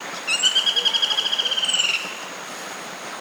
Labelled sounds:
Black-rumped Flameback (Dinopium benghalense)
- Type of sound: call
- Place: Thurusevana Road, Ratnapura, Sabaragamuwa Province, Sri Lanka
- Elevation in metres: 320
- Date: 2015-01-25 13:00